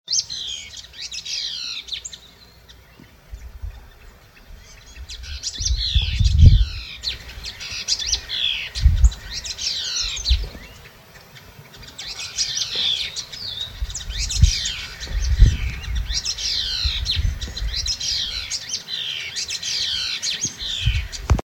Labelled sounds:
Bar-throated Minla (Actinodura strigula)
- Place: Ura, Bumthang, Bhutan
- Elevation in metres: 3500
- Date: 2021-05-12 09:30